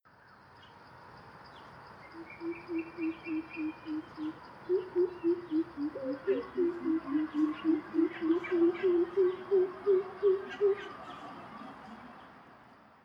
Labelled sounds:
Greater Coucal (Centropus sinensis)
- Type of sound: song
- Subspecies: intermedius
- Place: Bang Phra reservoir, Chon Buri, Thailand
- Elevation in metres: 30
- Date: 2016-05-22 15:30
- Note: 2-3 birds singing